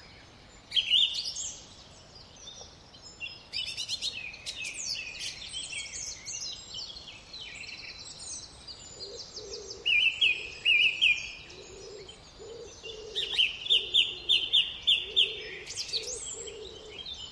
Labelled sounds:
Song Thrush (Turdus philomelos)
- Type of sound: song